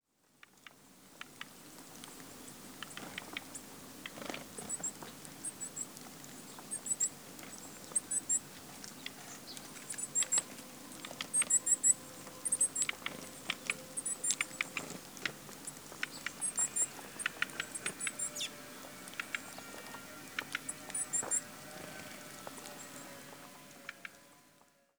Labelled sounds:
Yellow-bellied Tit (Pardaliparus venustulus)
- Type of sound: call, flight call
- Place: Shenxianju Villa, Zhejiang, China
- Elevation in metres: 340
- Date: 2024-01-22 12:59
- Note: light snow